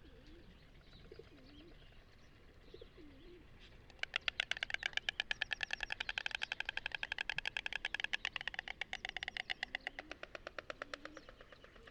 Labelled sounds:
White Stork (Ciconia ciconia)
- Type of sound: bill clapping